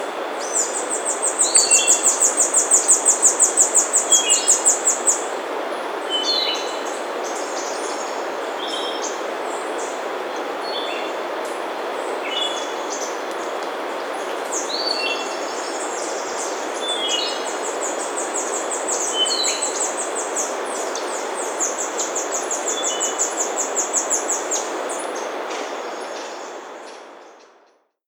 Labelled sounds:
Rusty-winged Barbtail (Premnornis guttuliger)
- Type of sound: song
- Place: Santuario de Flora y Fauna Otún-Quimbaya, Pereira, Risaralda, Colombia
- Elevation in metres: 1700
- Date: 2018-11-13 09:00
- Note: with a mixed flock